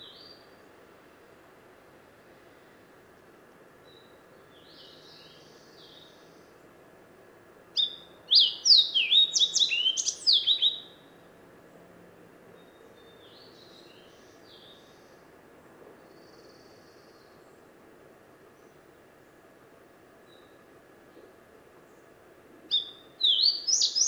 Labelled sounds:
Sooty Fox Sparrow (Passerella unalaschcensis)
- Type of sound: song